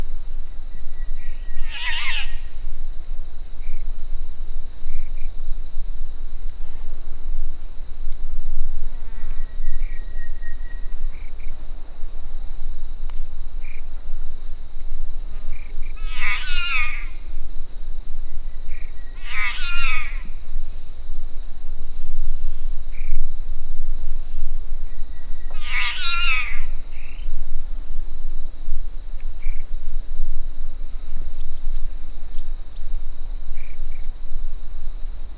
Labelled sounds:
Purple-bellied Lory (Lorius hypoinochrous)
- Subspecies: hypoinochrous
- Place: Tagula, Milne Bay Province, Papua New Guinea
- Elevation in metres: 60
- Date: 2012-11-16 06:30